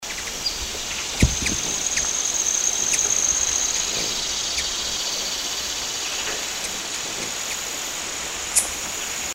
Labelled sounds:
Ruby-throated Hummingbird (Archilochus colubris)
- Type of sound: call
- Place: Cherohala Skyway, Rafter Road Wetland, Tennessee, United States
- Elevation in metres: 550
- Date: 2012-08-12 10:00
- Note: female or juvenile bird calling as it hovered between flowers next to the road